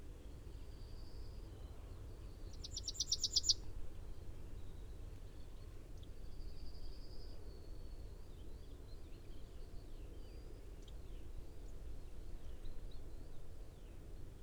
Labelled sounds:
Yellowhammer (Emberiza citrinella)
- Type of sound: song
- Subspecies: citrinella
- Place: Ryedale District (near West Lutton), North Yorkshire, England, United Kingdom
- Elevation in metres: 80
- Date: 2023-03-07 07:03